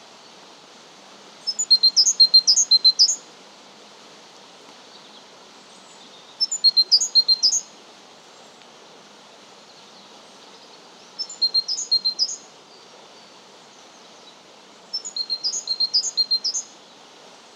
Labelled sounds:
Great Tit (Parus major)
- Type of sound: song